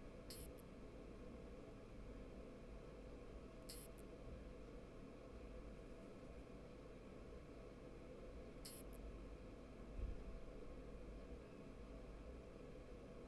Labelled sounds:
More-modest Plump Bush-cricket (Isophya modestior)
- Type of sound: calling song